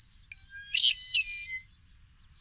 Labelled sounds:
Red-winged Blackbird (Agelaius phoeniceus)
- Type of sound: song
- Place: Privanzas Los Mochis Ahome, Sinaloa, Mexico
- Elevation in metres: 10
- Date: 2019-07-09 07:30